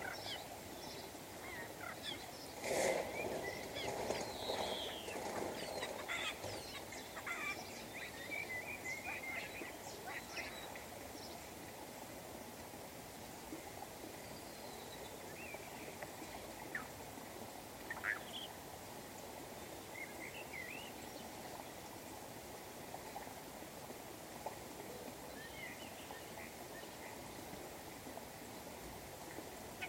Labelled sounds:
Common Starling (Sturnus vulgaris)